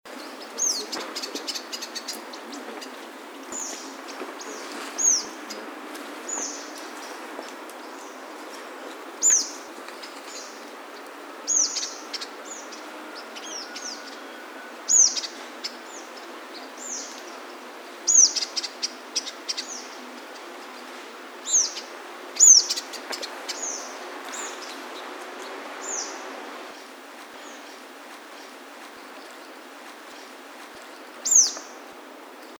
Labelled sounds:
Tawny-bellied Babbler (Dumetia hyperythra)
- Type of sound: call
- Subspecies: hyperythra
- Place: Melghat Tiger Reserve, Maharashtra, India
- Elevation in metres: 650
- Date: 2014-01-25 11:13
- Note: A small flock in bamboo, same birds as on XC166126. All the loud calls and the chattering were from these birds